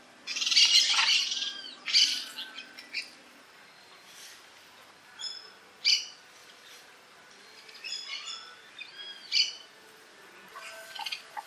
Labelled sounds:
Yellow-chevroned Parakeet (Brotogeris chiriri)
- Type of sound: song
- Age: adult
- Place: Cristianópolis, Fazenda Marco Polo - Goiás, Brazil
- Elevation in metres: 800
- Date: 2022-07-08 17:35